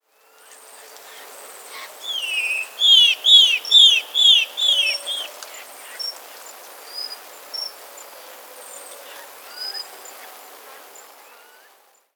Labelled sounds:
Palmchat (Dulus dominicus)
- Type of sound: alarm call
- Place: Los Limones, Dominican Republic
- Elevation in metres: 280
- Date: 2014-09-29 11:30
- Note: Alarm calls when the birds detected an individual of Buteo jamaicensis in flight